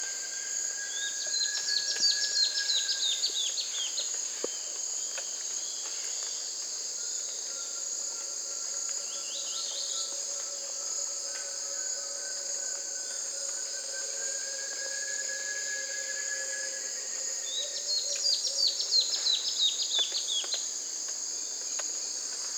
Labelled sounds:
Spot-backed Antbird (Hylophylax naevius)
- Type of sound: song
- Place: Sucumbíos Province, Ecuador
- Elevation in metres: 240
- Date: 2022-01-19 07:30